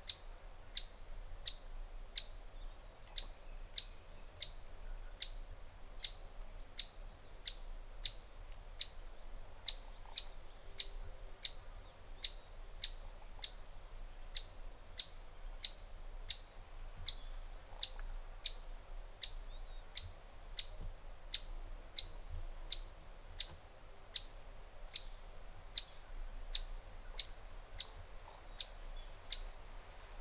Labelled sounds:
Green Honeycreeper (Chlorophanes spiza)
- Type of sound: song